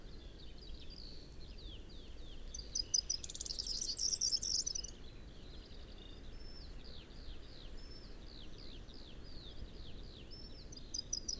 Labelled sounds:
Corn Bunting (Emberiza calandra)
- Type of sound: song
- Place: Ryedale District (near West Heslerton), North Yorkshire, England, United Kingdom
- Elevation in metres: 160
- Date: 2020-06-23 07:11